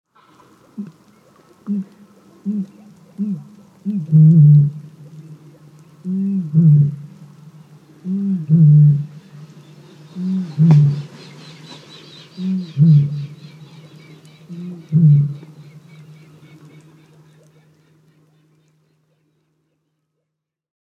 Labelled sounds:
Eurasian Bittern (Botaurus stellaris)
- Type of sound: song
- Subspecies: stellaris
- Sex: male
- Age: adult
- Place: Gmina Stary Brus (near Kołacze), Powiat włodawski, Lubelskie, Poland
- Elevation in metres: 160
- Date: 2021-04-04 20:00